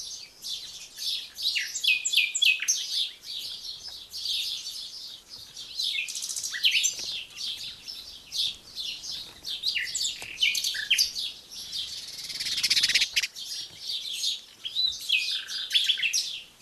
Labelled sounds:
House Sparrow (Passer domesticus)